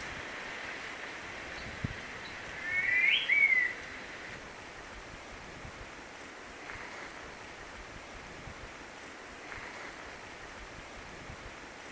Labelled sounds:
Helmeted Manakin (Antilophia galeata)
- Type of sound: call